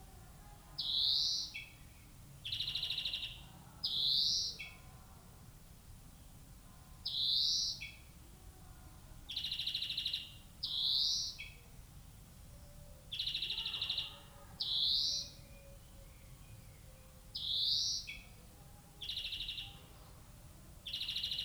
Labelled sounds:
European Greenfinch (Chloris chloris)
- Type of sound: song